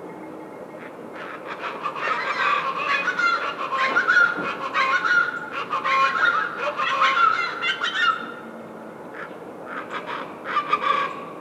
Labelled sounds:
Plain Chachalaca (Ortalis vetula)
- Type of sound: song